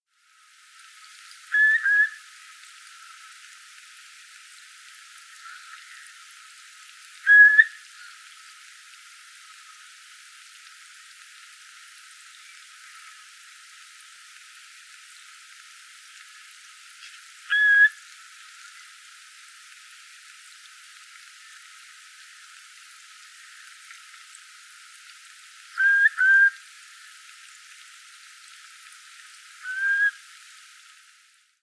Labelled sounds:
Eurasian Curlew (Numenius arquata)
- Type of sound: flight call
- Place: Helmsand, Elpersbüttel, Dithmarschen, Germany
- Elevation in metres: 0
- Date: 2012-08-12